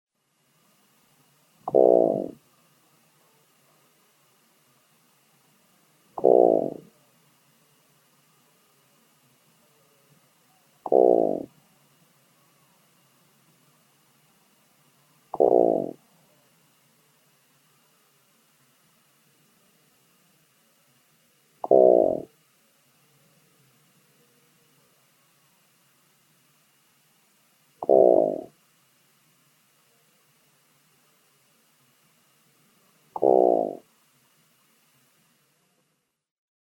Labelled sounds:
Eared Dove (Zenaida auriculata)
- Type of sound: call
- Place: La Rinconada (3km al SW de Saladillo), Saladillo, Buenos Aires, Argentina
- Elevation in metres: 45
- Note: Bird on the nest (eggs). Microphone at 30 cm from the bird recorded from behind a wall